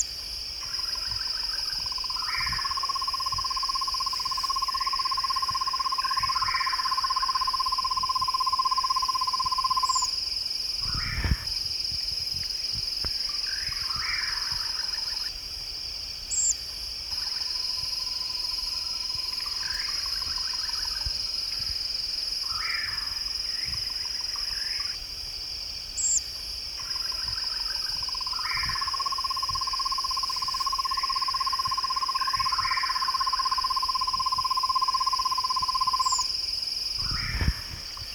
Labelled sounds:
Buff-fronted Owl (Aegolius harrisii)
- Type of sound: alarm call